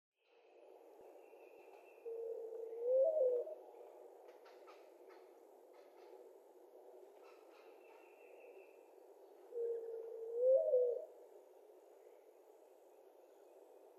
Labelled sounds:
Mourning Dove (Zenaida macroura)
- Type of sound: song
- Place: Tosohatchee Wildlife Management Area, Orange County, Florida, United States
- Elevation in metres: 10
- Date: 2012-05-21 10:07